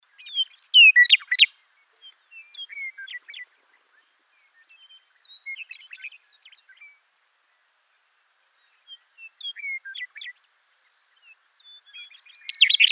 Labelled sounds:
Western Meadowlark (Sturnella neglecta)
- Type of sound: call, song
- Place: Grasslands National Park of Canada (near Val Marie), Division No. 4, Saskatchewan, Canada
- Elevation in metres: 800
- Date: 2014-06-06 20:11
- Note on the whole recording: incl. rattle calls